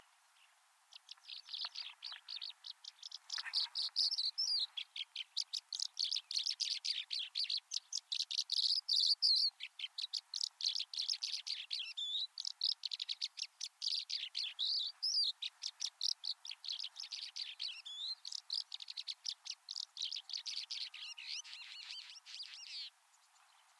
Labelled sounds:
Archer's Lark (Heteromirafra archeri)
- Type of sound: song
- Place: Jijiga, Somali, Ethiopia
- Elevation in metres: 1800
- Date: 2011-05-11 09:00
- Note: Song given during display flight. Please see full details in paper under review in Journal of Ornithology; full citation will be provided on publication. Recording has been amplified and filtered from low-frequency noise in Raven Pro